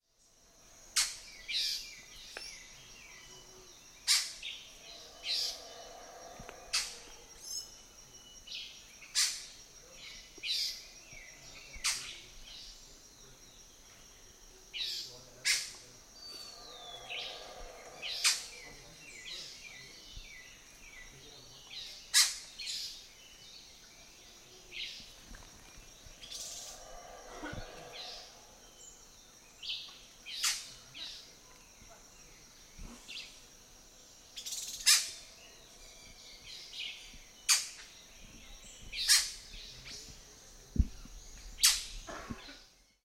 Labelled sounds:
Black-headed Saltator (Saltator atriceps)
- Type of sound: call
- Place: Estacion Biologica Las Guacamayas, Guatemala
- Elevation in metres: 60
- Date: 2018-07-29 06:30
- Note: Small group giving sharp calls in trees taking trees behind Biological Station